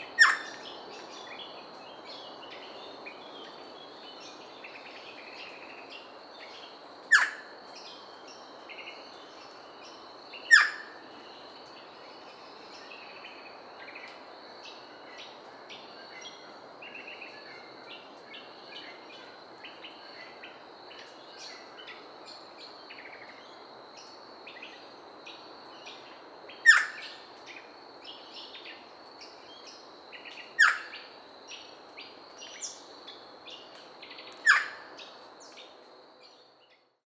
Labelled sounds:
Hornbill Friarbird (Philemon yorki)
- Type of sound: call